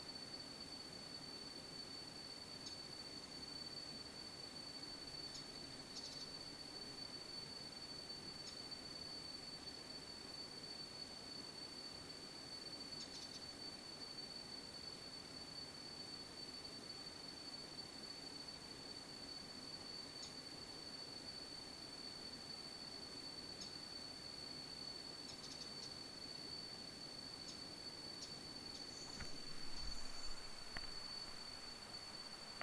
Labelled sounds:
Tablas Fantail (Rhipidura sauli)
- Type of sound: masl call